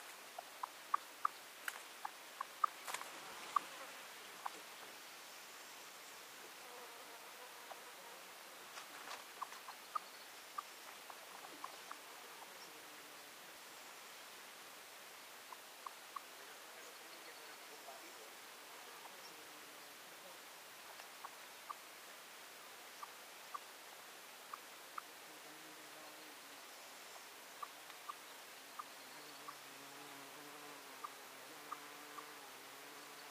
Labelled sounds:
Red-legged Partridge (Alectoris rufa)
- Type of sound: call